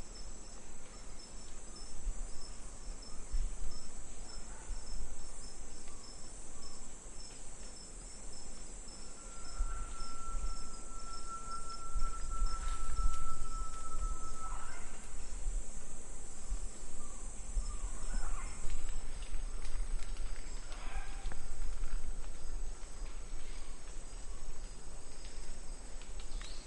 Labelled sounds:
Brazilian Tinamou (Crypturellus strigulosus)
- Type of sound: song